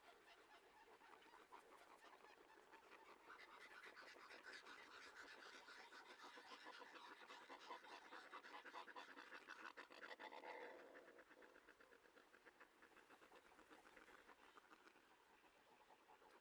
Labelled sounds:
Antarctic Petrel (Thalassoica antarctica)